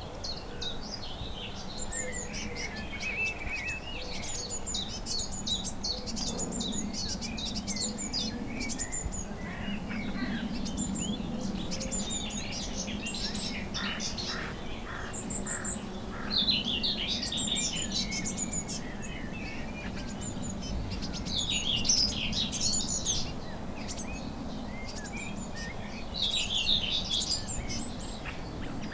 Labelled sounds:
Eurasian Blue Tit (Cyanistes caeruleus)
- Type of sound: call